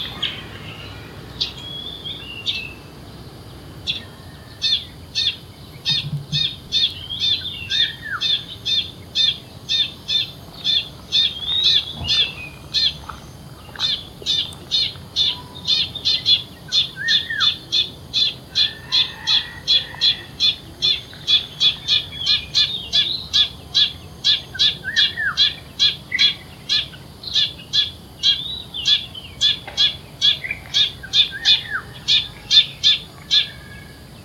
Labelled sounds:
Eurasian Tree Sparrow (Passer montanus)
- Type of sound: call
- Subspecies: malaccensis
- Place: Kinta District (near Ipoh), Negeri Perak, Malaysia
- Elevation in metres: 60
- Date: 2019-05-15 10:00